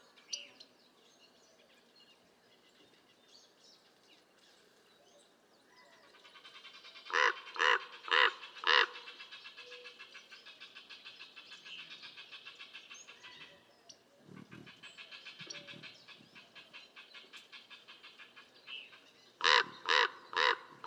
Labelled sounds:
Northern Raven (Corvus corax)
- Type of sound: call